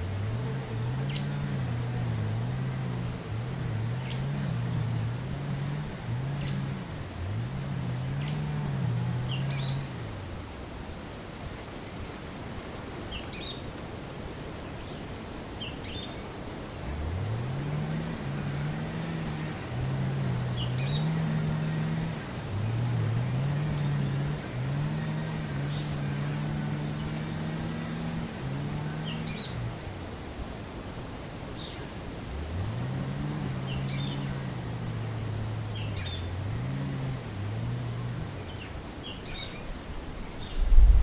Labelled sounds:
Sooty-fronted Spinetail (Synallaxis frontalis)
- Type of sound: song